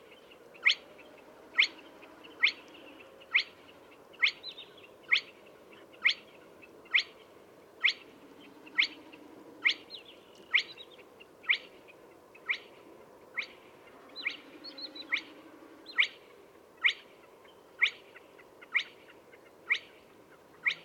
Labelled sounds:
Spotted Crake (Porzana porzana)
- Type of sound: song